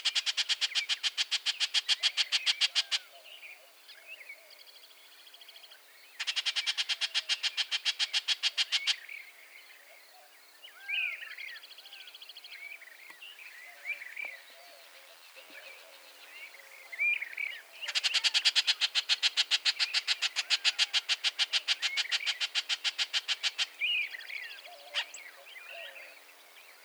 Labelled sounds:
Bullock's Oriole (Icterus bullockii)